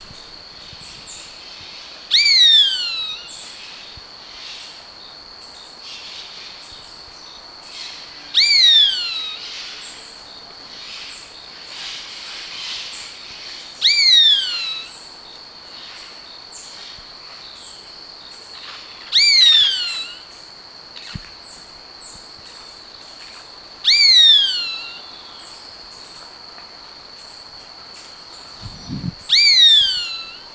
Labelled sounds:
Roadside Hawk (Rupornis magnirostris)
- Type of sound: song
- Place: Bosque La Meseta, Vereda San José de Suaita, Suaita, Santander, Colombia
- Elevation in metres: 1800
- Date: 2014-07-02 12:40
- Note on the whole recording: Reference: 1805